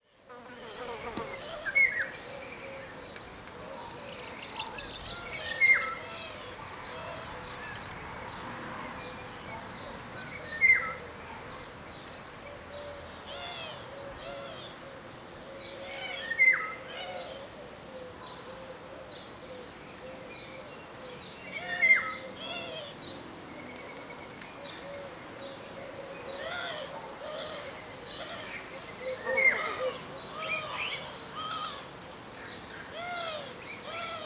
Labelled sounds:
Eurasian Golden Oriole (Oriolus oriolus)
- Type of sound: song
- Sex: male
- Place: Luz de Tavira (near Moncarapacho), Tavira, Faro District, Portugal
- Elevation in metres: 0
- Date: 2023-04-23 10:55